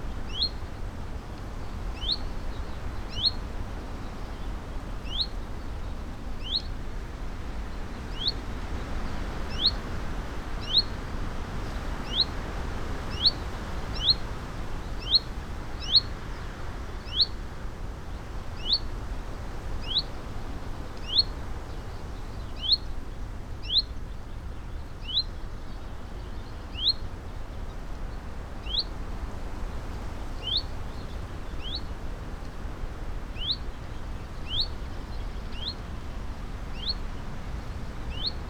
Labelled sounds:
Common Chiffchaff (Phylloscopus collybita)